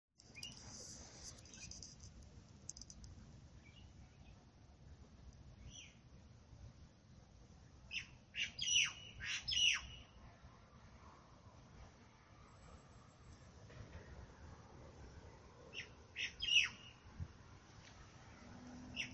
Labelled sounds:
Crested Myna (Acridotheres cristatellus)
- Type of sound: song
- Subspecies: cristatellus
- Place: Nanhui Magic Parking Lot, China
- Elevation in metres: 0
- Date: 2017-04-22 07:30